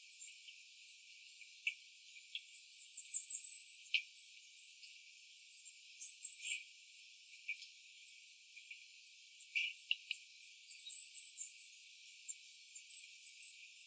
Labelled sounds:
Goldcrest (Regulus regulus)
- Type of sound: call